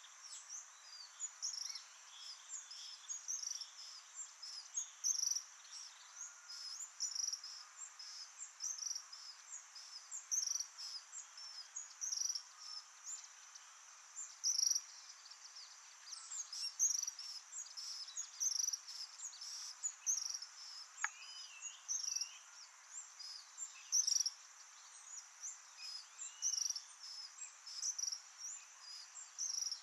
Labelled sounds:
Tropical Kingbird (Tyrannus melancholicus)
- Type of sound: Call